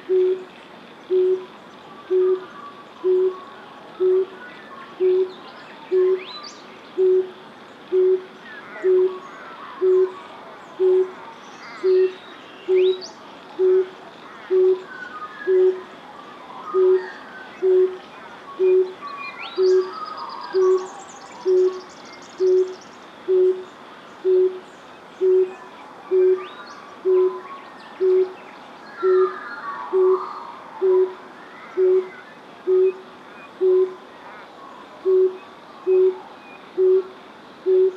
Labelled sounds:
Brush Bronzewing (Phaps elegans)
- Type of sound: song